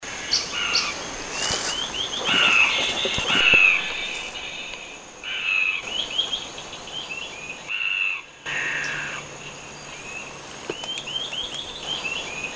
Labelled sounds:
Bicolored Antbird (Gymnopithys bicolor)
- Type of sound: call, song
- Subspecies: bicolor
- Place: Lago Bayano, Panama
- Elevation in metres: 100
- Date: 2009-01-19
- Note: At least two birds here in a mixed group with Spotted Antbird